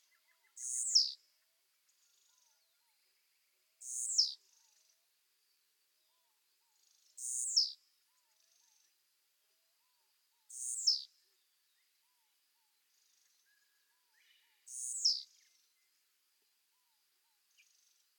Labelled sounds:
Blue-black Grassquit (Volatinia jacarina)
- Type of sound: song